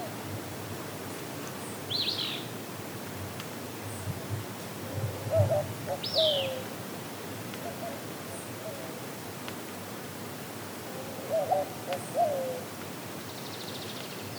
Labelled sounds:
Caribbean Elaenia (Elaenia martinica)
- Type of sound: song